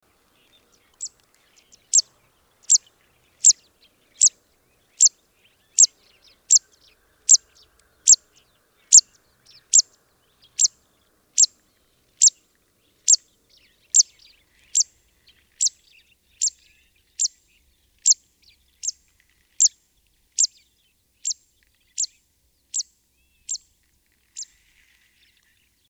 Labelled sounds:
Zitting Cisticola (Cisticola juncidis)
- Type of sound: song
- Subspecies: uropygialis
- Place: Awash National Park, Ethiopia
- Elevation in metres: 1000
- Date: 2014-12-25 07:00
- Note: song form a bird in a prolonged flight display over open, tall grassland